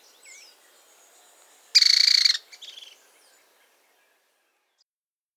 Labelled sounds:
Mouse-colored Tyrannulet (Phaeomyias murina)
- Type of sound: call
- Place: Mana Dulce, Cundinamarca, Colombia
- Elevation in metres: 380
- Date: 2020-06-25 08:30
- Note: same ind. as XC573448